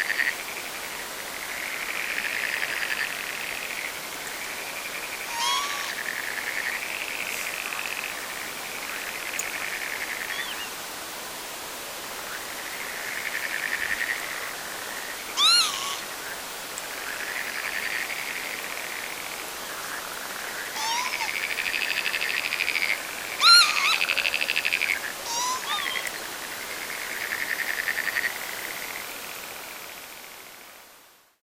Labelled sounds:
Northern Lapwing (Vanellus vanellus)
- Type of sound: alarm call